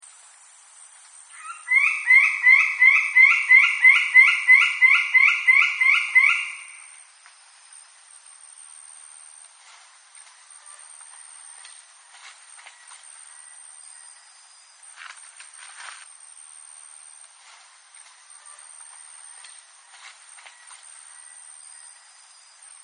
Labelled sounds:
Lesser Bird-of-paradise (Paradisaea minor)
- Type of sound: song
- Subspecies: minor
- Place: Waisimon's Property, Nimbokrang, Jayapura, Papua, Indonesia
- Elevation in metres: 40
- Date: 2015-10-08 14:00